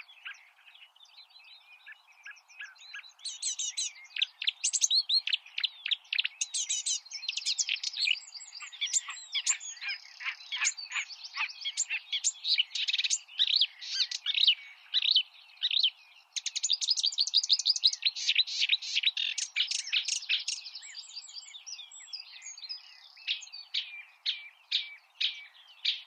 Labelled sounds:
Marsh Warbler (Acrocephalus palustris)
- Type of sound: song